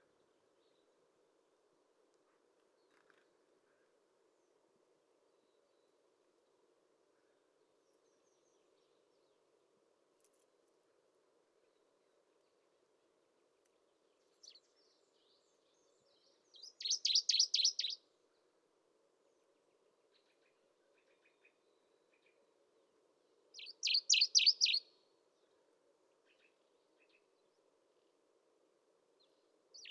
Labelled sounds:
Dusky Warbler (Phylloscopus fuscatus)
- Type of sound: song